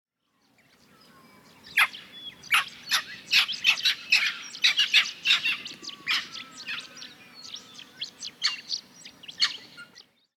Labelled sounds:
Eastern Bluebonnet (Northiella haematogaster)
- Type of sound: call
- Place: Yathong Nature Reserve, Eastern Boundary, New South Wales, Australia
- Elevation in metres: 190
- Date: 2021-10-05 08:30